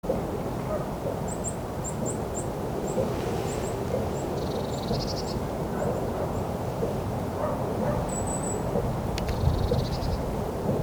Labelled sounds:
Goldcrest (Regulus regulus)
- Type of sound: call, flight call
- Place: Cheboksarskiy rayon, Chuvashia, Russian Federation
- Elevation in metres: 120
- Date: 2017-03-16 09:30